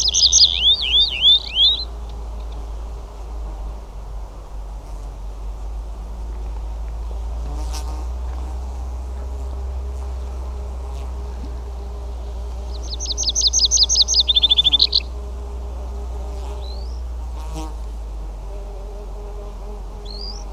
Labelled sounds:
Tree Pipit (Anthus trivialis)
- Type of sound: song